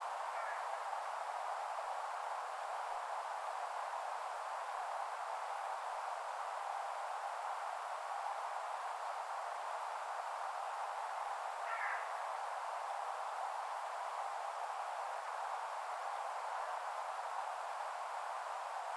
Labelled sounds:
Carrion Crow (Corvus corone)
- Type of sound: flight call
- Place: Siebentischwald, Augsburg, Bavarian Swabia, Bavaria, Germany
- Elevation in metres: 500
- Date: 2014-11-21 15:30
- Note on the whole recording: in mixed forest -- sound wa trapped